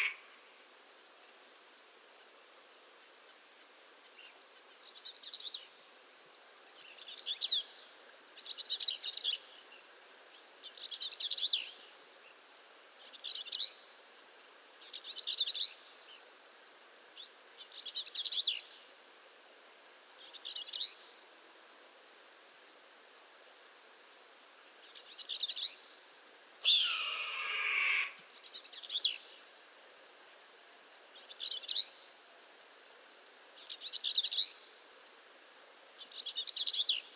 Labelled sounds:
Red-tailed Hawk (Buteo jamaicensis)
- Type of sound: call